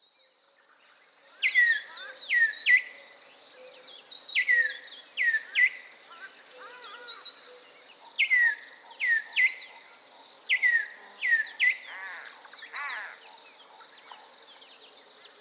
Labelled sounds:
African Emerald Cuckoo (Chrysococcyx cupreus)
- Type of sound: song
- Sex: male
- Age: adult
- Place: Cheringoma, Sofala, Mozambique
- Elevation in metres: 100
- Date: 2019-12-14 06:30